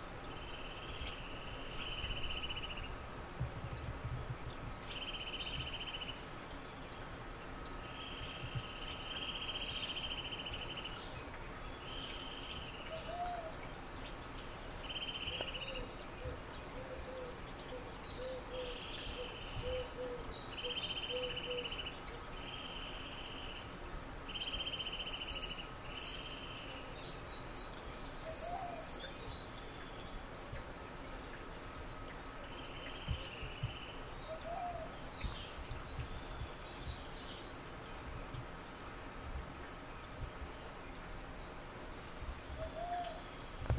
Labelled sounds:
Eurasian Nuthatch (Sitta europaea)